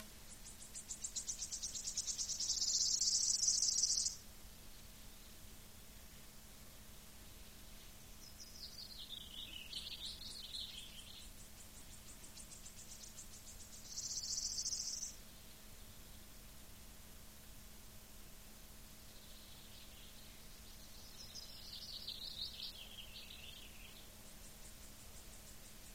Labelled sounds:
Wood Warbler (Phylloscopus sibilatrix)
- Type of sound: song
- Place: Alsberget, Vilhelmina, Västerbotten, Sweden
- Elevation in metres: 700
- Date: 2019-06-12 11:48